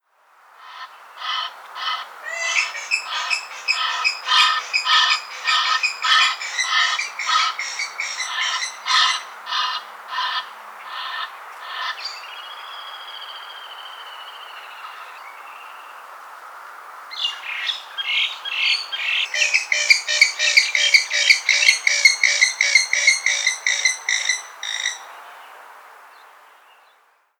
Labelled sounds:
African Swamphen (Porphyrio madagascariensis)
- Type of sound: call
- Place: Klerksdorp (near Stilfontein), Southern DC, North West, South Africa
- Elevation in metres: 1300
- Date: 2019-05-17 07:30
- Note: Bird calling from extensive reedbed